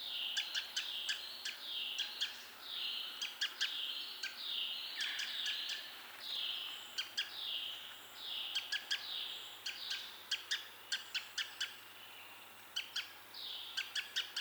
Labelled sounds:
Winter Wren (Troglodytes hiemalis)
- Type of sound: call